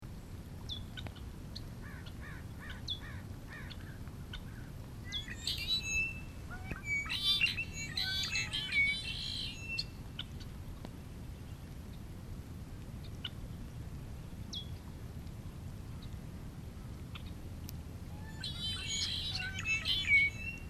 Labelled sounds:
Red-winged Blackbird (Agelaius phoeniceus)
- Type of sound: song
- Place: Point Reyes Station, Marin County, California, United States
- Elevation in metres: 0
- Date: 2014-03-29 11:00